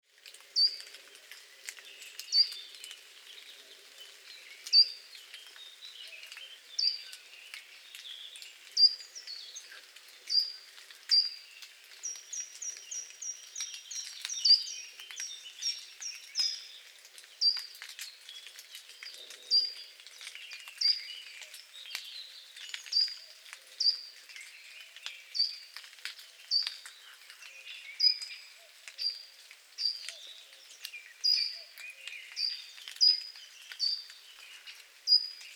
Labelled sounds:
Short-toed Treecreeper (Certhia brachydactyla)
- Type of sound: call
- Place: Gmina Dzierzgowo, Mława County, mazowieckie, Poland
- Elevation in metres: 190
- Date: 2018-05-14 05:30
- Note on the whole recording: The noise of rain